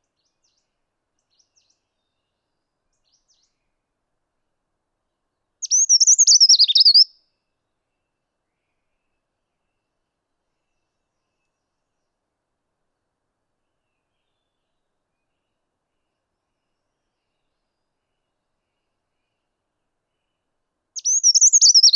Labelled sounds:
Scaly-breasted Cupwing (Pnoepyga albiventer)
- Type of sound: song